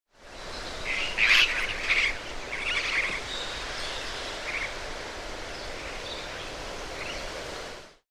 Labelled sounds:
Superb Parrot (Polytelis swainsonii)
- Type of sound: call
- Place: Deniliquin area, New South Wales, Australia
- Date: 2023-10-16 10:00